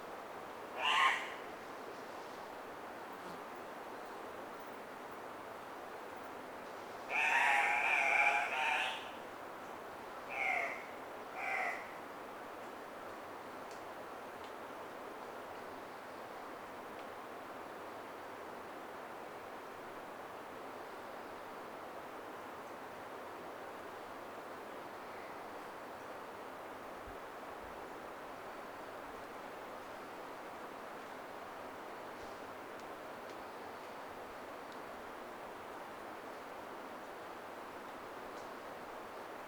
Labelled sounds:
Andean Cock-of-the-rock (Rupicola peruvianus)
- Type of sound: song